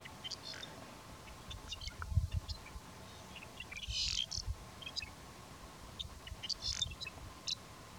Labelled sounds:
Brown Songlark (Cincloramphus cruralis)
- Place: Bland, Bland Shire Council, New South Wales, Australia
- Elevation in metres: 240
- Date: 2020-08-01 11:27